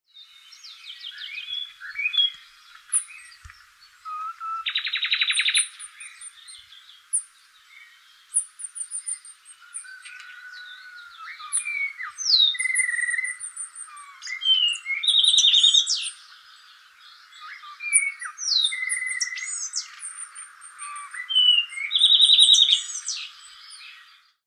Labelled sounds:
Peruvian Wren (Cinnycerthia peruana)
- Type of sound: song
- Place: Carpish Tunnel, Huánuco, Peru
- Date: 2008-07-31 06:30
- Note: ID certainty 100%. (Archiv. tape 534 side A track 48 seq. B)